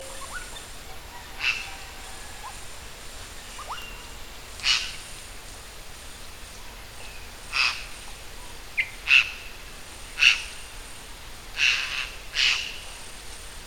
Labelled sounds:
White-throated Magpie-Jay (Calocitta formosa)
- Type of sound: call
- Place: Zipolite, Oaxaca, Mexico
- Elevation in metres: 0
- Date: 2001-03-15 09:00
- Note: ID certainty 100%. (Archiv. tape 123 side A track 16 seq. A)